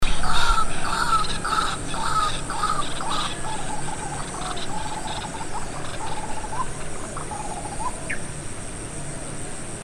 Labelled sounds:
White-breasted Waterhen (Amaurornis phoenicurus)
- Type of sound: call
- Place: Villa Sawah Guesthouse, Penestanan, Ubud, Bali, Indonesia
- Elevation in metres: 200
- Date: 2016-03-06 06:33